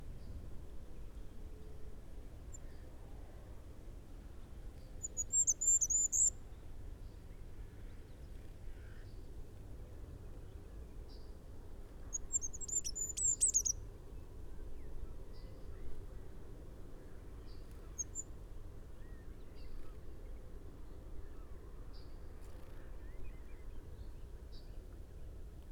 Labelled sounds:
Goldcrest (Regulus regulus)
- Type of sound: song
- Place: Ryedale District (near Helperthorpe), North Yorkshire, England, United Kingdom
- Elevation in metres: 90
- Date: 2017-03-14 07:42
- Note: Goldcrest song ... not filtered ... parabolic ... background noise